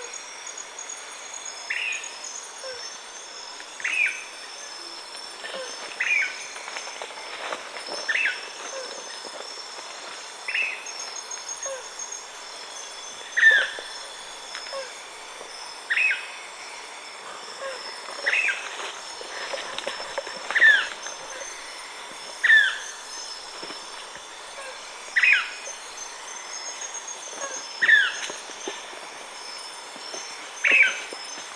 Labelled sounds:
Wallace's Owlet-nightjar (Aegotheles wallacii)
- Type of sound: call